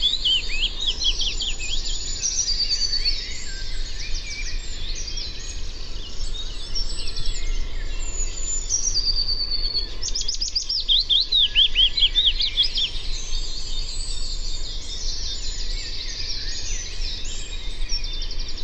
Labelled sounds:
Willow Warbler (Phylloscopus trochilus)
- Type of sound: song